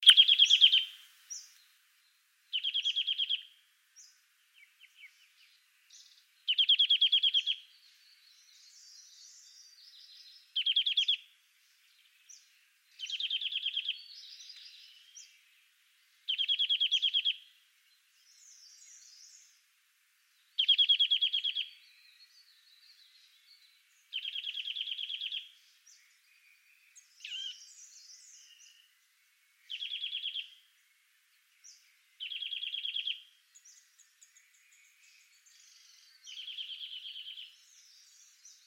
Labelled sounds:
Chestnut-vented Nuthatch (Sitta nagaensis)
- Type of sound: call, song
- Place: Doi Ang Khang, North Western Thailand, Thailand
- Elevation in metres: 1400
- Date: 2015-02-18 09:30